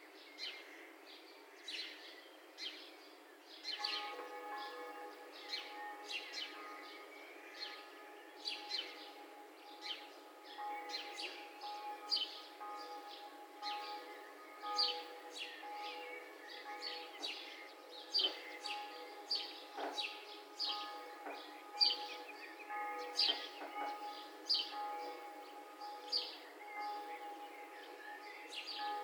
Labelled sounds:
House Sparrow (Passer domesticus)